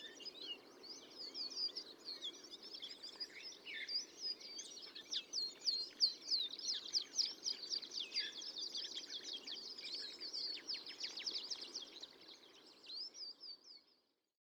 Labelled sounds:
Atlantic Canary (Serinus canaria)
- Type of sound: song